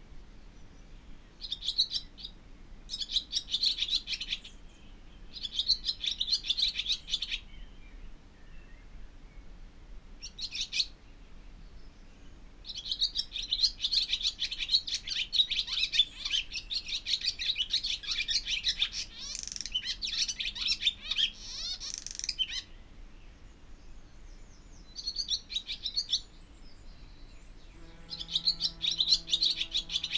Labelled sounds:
Barn Swallow (Hirundo rustica)
- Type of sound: song